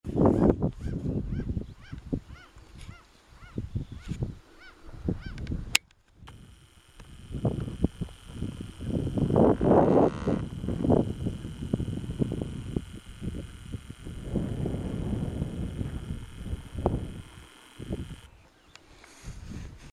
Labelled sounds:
Black-headed Gull (Chroicocephalus ridibundus)
- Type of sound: flight call
- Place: Toky, Pidvolochys'kyi district, Ternopil's'ka oblast, Ukraine
- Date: 2016-04-03 14:01